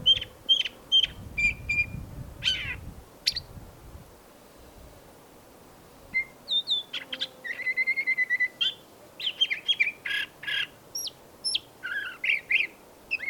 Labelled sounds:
Crissal Thrasher (Toxostoma crissale)
- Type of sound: song